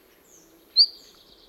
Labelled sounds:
Olive-backed Pipit (Anthus hodgsoni)
- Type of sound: flight call
- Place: Kabansk, Kabansky District, Buryatiya Republits, Russian Federation
- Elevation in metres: 460
- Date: 2019-06-21 05:00